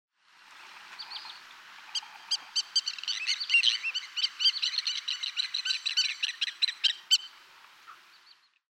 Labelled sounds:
Spur-winged Lapwing (Vanellus spinosus)
- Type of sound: call
- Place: Bilen Lodge area, Ethiopia
- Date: 2015-12-06 15:00